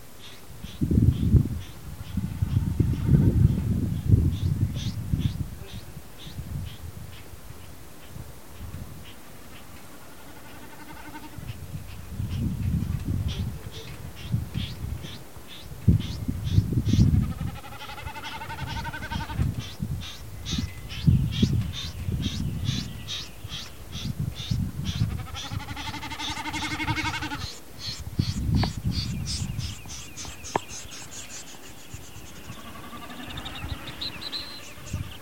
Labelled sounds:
Pin-tailed Snipe (Gallinago stenura)
- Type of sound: flight call, song
- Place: Km143 N, Labitnangi, Priuralsky District, Yamalo-Nenets Autonomous Okrug, Russian Federation
- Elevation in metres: 60
- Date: 2015-06-10 19:30
- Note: courtship flight